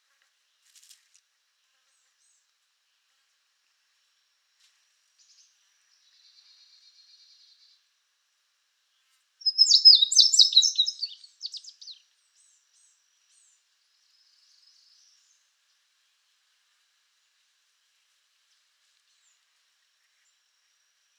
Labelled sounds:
Indigo Bunting (Passerina cyanea)
- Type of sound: song